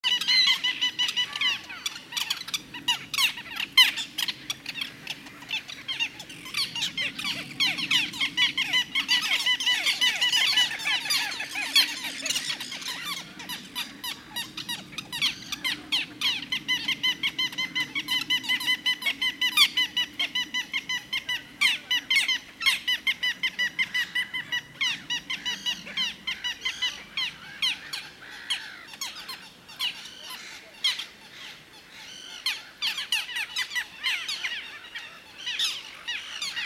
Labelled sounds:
Little Gull (Hydrocoloeus minutus)
- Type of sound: breeding colony
- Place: Roshchino, Vyborgskiy rayon, Leningradskaya oblast', Russian Federation
- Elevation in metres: 70
- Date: 2017-06-10 13:30